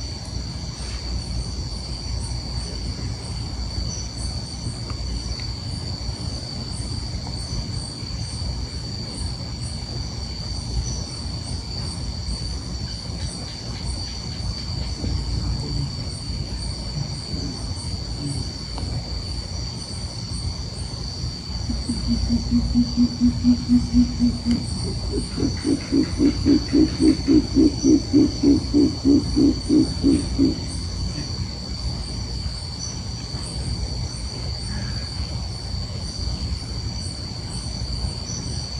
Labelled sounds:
Philippine Eagle-Owl (Bubo philippensis)
- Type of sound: call